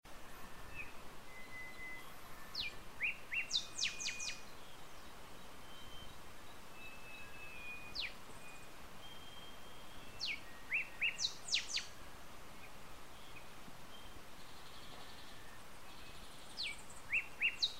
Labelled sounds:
Western Chat-Tanager (Calyptophilus tertius)
- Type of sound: song
- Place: Baoruco NP, Dominican Republic
- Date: 2000-06-14 00:50